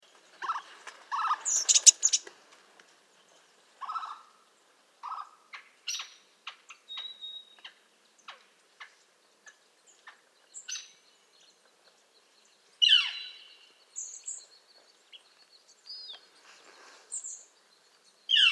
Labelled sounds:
Northern Flicker (Colaptes auratus)
- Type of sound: call
- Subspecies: collaris
- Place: Crest Trail, Chiricahua Mountains, United States
- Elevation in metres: 2600
- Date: 2020-08-14 07:51
- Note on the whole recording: multiple birds with a mixed flock, with some interactions of little chases and face offs